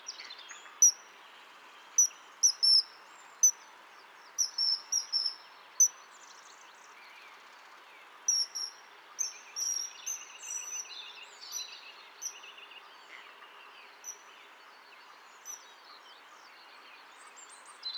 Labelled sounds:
Common Kingfisher (Alcedo atthis)